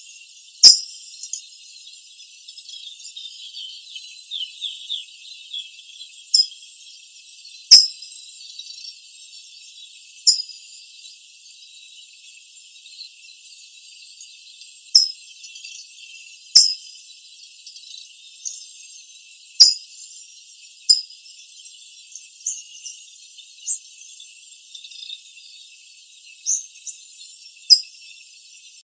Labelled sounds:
Masked Crimson Tanager (Ramphocelus nigrogularis)
- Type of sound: call